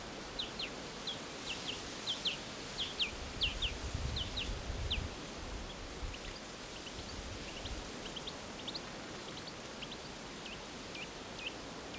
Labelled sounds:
Marsh Warbler (Acrocephalus palustris)
- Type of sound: song